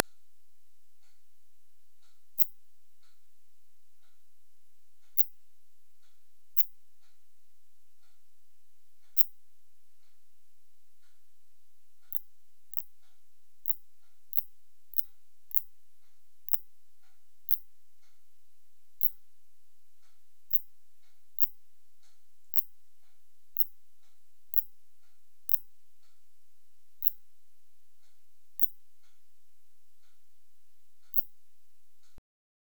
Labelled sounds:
Mediterranean Katydid (Phaneroptera nana)
- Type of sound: ? calling song
- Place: Baden-Württemberg, Heidelberg, 28 vii 2018, coll. Martina Heller, location:, Germany
- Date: 2018-08-01 02:23